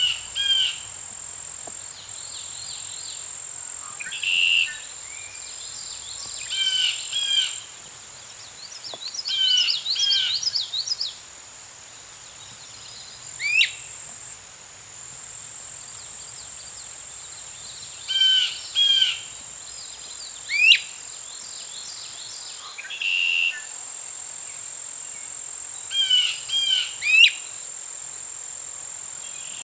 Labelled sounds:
Great Crested Flycatcher (Myiarchus crinitus)
- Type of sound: call